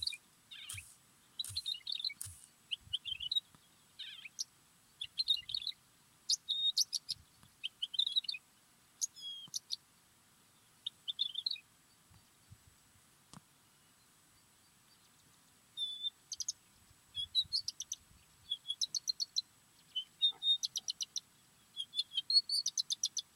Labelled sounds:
Melodious Lark (Mirafra cheniana)